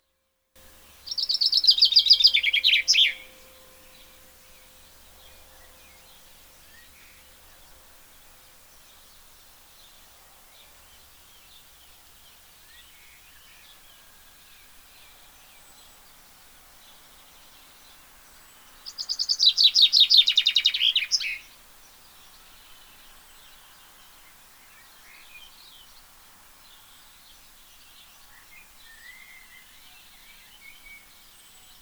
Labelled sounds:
Common Chaffinch (Fringilla coelebs)
- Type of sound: song
- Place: Paraparaumu, Kapiti Coast District, Wellington, New Zealand
- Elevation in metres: 10
- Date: 2011-12-10 07:07
- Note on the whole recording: Tascam DR05 - ME66